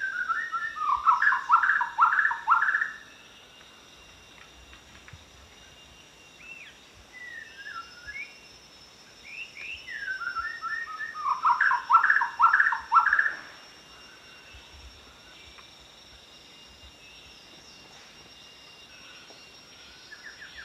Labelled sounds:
White-crowned Shama (Copsychus stricklandii)
- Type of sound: song